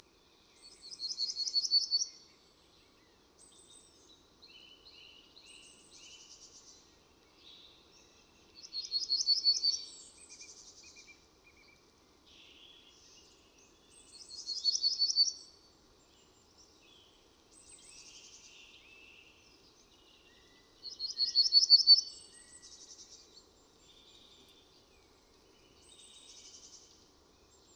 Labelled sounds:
Yellowhammer (Emberiza citrinella)
- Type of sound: song
- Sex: male
- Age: adult
- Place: Béruges, Vienne, Nouvelle-Aquitaine, France
- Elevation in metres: 150
- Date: 2020-03-01 17:37